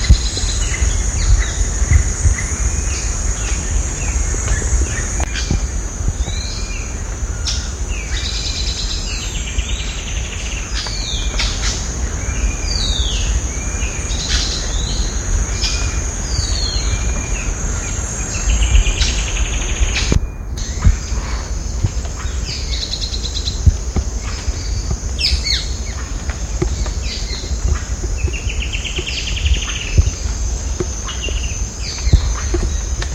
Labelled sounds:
Dugand's Antwren (Herpsilochmus dugandi)
- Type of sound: song
- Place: Tiputini Biodiversity Station, Napo, Ecuador
- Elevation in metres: 240
- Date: 1999-08-11 09:00
- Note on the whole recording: canopy tower